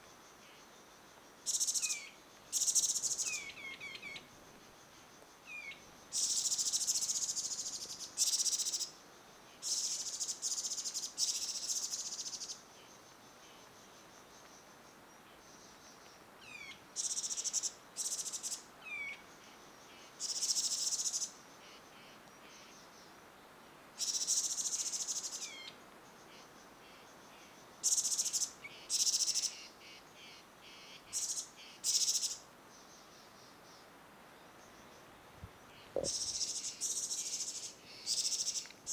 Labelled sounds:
Taiwan Barwing (Actinodura morrisoniana)
- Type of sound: song